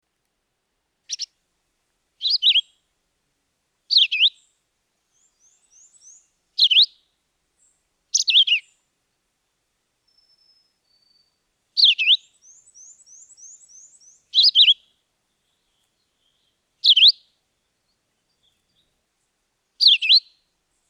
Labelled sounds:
Philadelphia Vireo (Vireo philadelphicus)
- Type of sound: song
- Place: Pink Mountain Road, British Columbia, Canada
- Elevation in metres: 1100
- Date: 2014-06-01 09:00
- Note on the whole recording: song from the same bird as in XC189419 a few minutes after playback